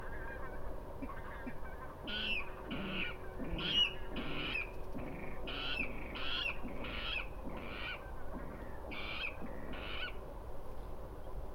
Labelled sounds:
Water Rail (Rallus aquaticus)
- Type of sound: song
- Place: Gmina Rogowo, żniński, kujawsko-pomorskie, Poland
- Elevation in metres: 90
- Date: 2020-04-09 21:00
- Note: Call form reed beds